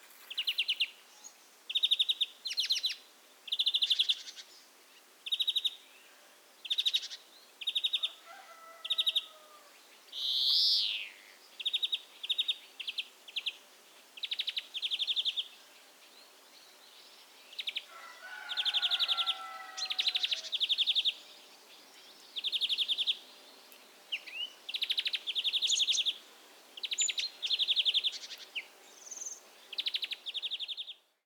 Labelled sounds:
European Greenfinch (Chloris chloris)